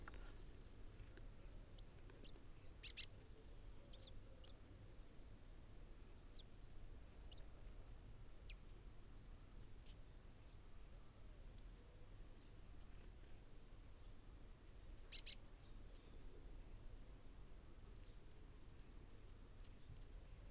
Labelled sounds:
Eurasian Blue Tit (Cyanistes caeruleus)
- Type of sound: call
- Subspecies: obscurus
- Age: adult
- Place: Ryedale District (near West Lutton), North Yorkshire, England, United Kingdom
- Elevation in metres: 90
- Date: 2021-01-31 09:44
- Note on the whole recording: Blue tit call ... dpa 4060s in parabolic to MixPre3 ... not edited ... background noise ... three birds foraging